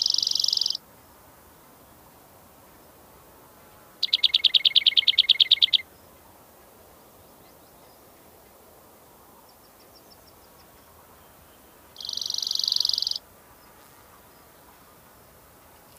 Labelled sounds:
Rock Wren (Salpinctes obsoletus)
- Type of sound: song